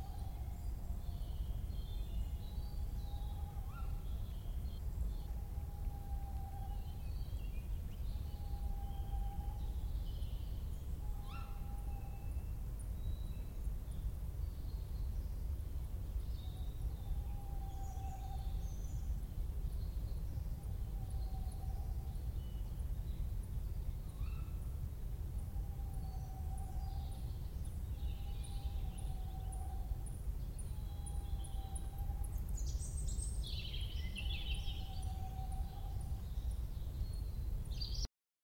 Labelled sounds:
Tawny Owl (Strix aluco)